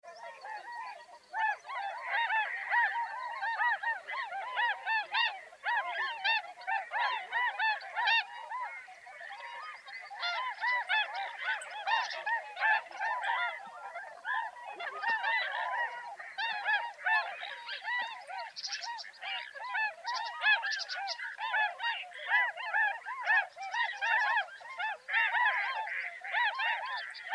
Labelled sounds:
Tundra Swan (Cygnus columbianus)
- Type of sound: call
- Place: Chong Ming Dong Tan NR, China
- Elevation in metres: 0
- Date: 2021-12-21 07:34